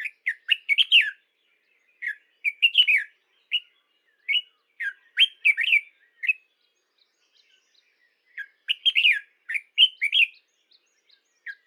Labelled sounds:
Red-whiskered Bulbul (Pycnonotus jocosus)
- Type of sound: song